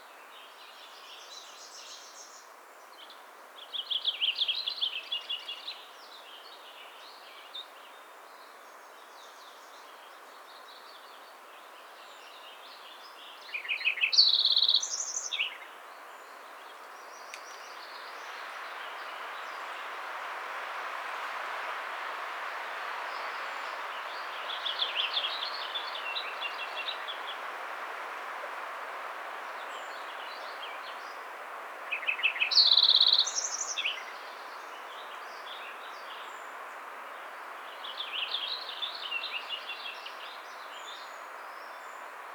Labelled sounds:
Lincoln's Sparrow (Melospiza lincolnii)
- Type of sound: song